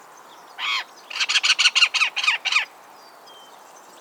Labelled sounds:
Great Spotted Cuckoo (Clamator glandarius)
- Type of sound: call
- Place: Boujan-sur-Libron, Hérault, Occitanie, France
- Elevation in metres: 60
- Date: 2022-05-14 11:30
- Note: First summer (2CY) Sennheiser ME66 + Olympus LS-12